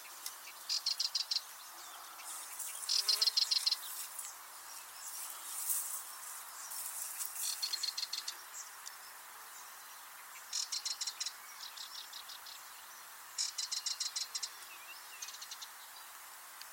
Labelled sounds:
Sardinian Warbler (Curruca melanocephala)
- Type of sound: call
- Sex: male
- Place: Sítio de Cabanas, São Vicente, Braga, Braga, Portugal
- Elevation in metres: 150
- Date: 2022-05-17 11:59